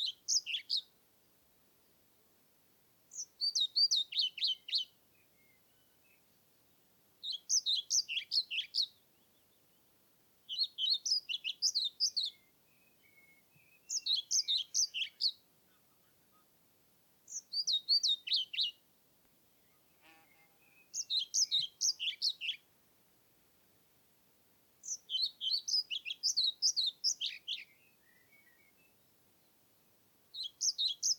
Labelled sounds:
European Pied Flycatcher (Ficedula hypoleuca)
- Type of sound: song